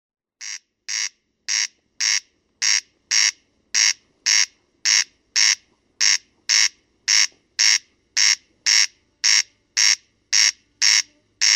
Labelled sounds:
Corn Crake (Crex crex)
- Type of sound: song
- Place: Turebyholm, Denmark
- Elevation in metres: 0
- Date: 2011-05-15